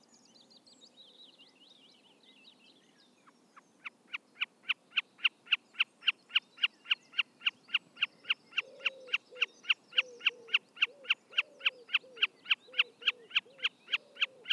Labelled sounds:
Common Snipe (Gallinago gallinago)
- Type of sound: call
- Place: Askö, Västerås, Sweden
- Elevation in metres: 10
- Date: 2015-04-28 06:27